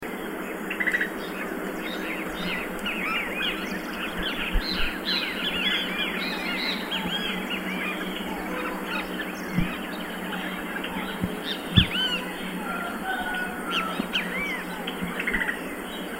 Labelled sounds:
Rusty-fronted Tody-Flycatcher (Poecilotriccus latirostris)
- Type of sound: call
- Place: Três Lagoas, Mato Grosso do Sul, Brazil
- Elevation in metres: 320
- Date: 2011-08-16 07:30
- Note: Casa da Floresta - FNJV 29712